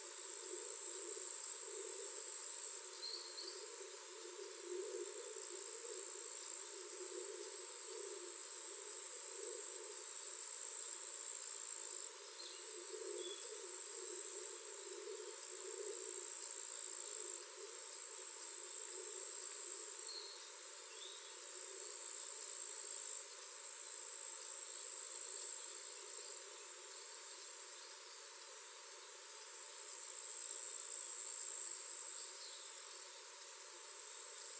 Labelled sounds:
European Robin (Erithacus rubecula)
- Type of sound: song